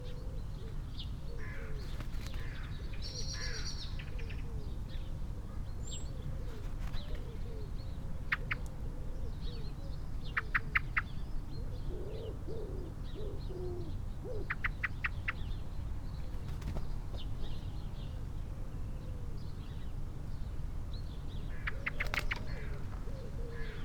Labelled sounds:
Common Blackbird (Turdus merula)
- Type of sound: call
- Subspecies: merula
- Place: Ryedale District, (near Helperthorpe), North Yorkshire, England, United Kingdom
- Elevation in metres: 80
- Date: 2021-01-30 08:06